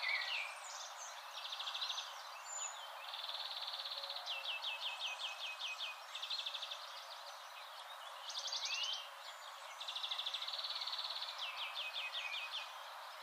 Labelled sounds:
Western Bonelli's Warbler (Phylloscopus bonelli)